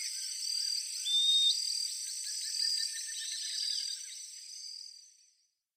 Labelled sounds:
Southern Beardless Tyrannulet (Camptostoma obsoletum)
- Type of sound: call
- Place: Reserva Ecológica de Guapi Açu (REGUA), RJ, Brazil
- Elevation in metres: 30
- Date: 2015-09-12 16:30